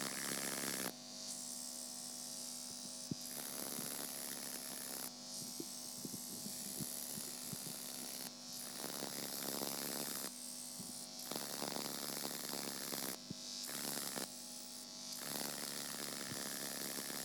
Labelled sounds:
Roesel’s Bush-cricket (Roeseliana roeselii)
- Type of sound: calling song